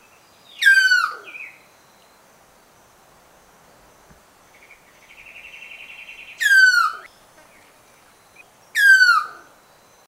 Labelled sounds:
Red-breasted Coua (Coua serriana)
- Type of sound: song